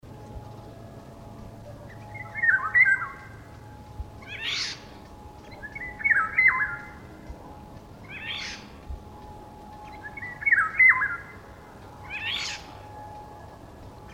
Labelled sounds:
Eurasian Golden Oriole (Oriolus oriolus)
- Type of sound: call, song
- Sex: female, male
- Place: Biebrza National Park (near Gugny), Podlaskie Voivodeship, Poland
- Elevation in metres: 110
- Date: 2014-07-30 06:30
- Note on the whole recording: habitat: agricultural landscape (noise of harvester in background)